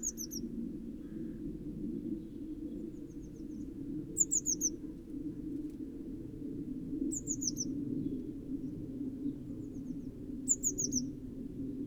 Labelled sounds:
Eurasian Blue Tit (Cyanistes caeruleus)
- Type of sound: call